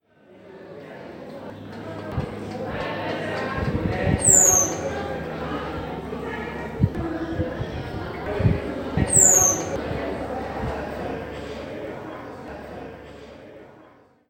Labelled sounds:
Common Blackbird (Turdus merula)
- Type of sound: call
- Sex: male
- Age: adult
- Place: Palazzolo sull'oglio, via levadello 29 (near Palazzolo sull'Oglio), Provincia di Brescia, Lombardia, Italy
- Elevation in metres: 180
- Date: 2021-04-20 11:40